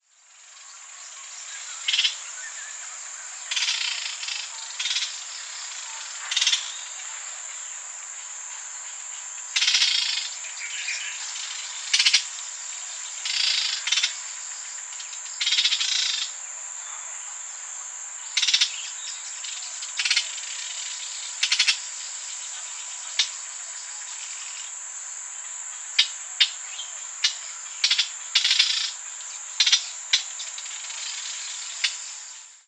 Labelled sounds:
Oriental Reed Warbler (Acrocephalus orientalis)
- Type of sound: call
- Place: Singapore Kranji Marshes, Singapore
- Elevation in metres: 0
- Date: 2021-02-09 09:00